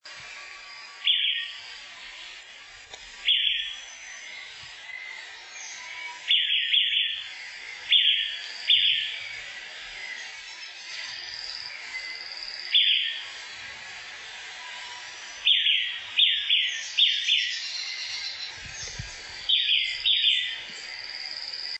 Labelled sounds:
Yungas Manakin (Chiroxiphia boliviana)
- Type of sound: song
- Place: Estación Biológica Tunquini, Nor Yungas, La Paz, Bolivia
- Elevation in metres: 1600
- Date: 2004-10-29 06:30
- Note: Songs of two males perched low in disturbed forest